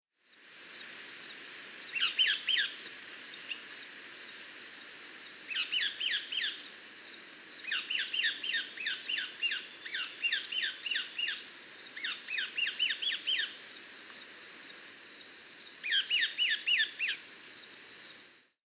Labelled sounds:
Carmiol's Tanager (Chlorothraupis carmioli)
- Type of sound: song
- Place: Las Heliconias Lodge, Alajuela, Costa Rica
- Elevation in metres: 800
- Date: 2010-03-25 16:15